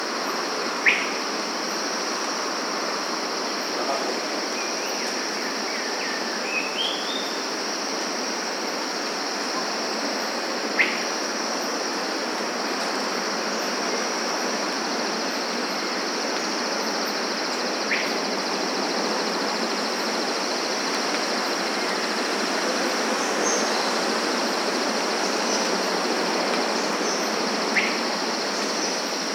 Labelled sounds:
Philippine Fairy-bluebird (Irena cyanogastra)
- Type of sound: call
- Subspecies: cyanogastra
- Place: Real, Quezon, Calabarzon, Philippines
- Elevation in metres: 700
- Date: 2023-07-26 10:51